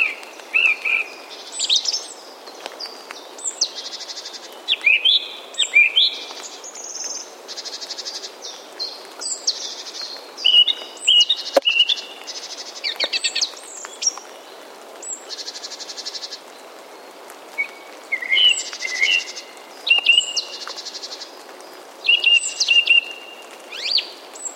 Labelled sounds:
Song Thrush (Turdus philomelos)
- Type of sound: song